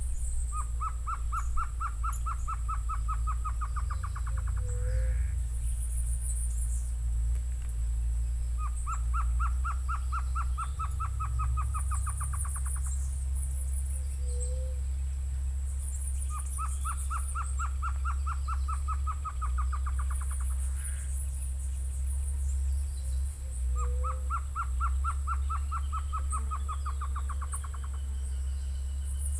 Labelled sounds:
Great Antshrike (Taraba major)
- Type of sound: song